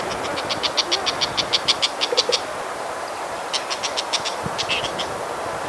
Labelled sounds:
Brown Shrike (Lanius cristatus)
- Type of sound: alarm call
- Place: Sumiin Khooloï, Khalkhgol, Dornod, Mongolia
- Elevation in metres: 900
- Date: 2019-07-20 08:30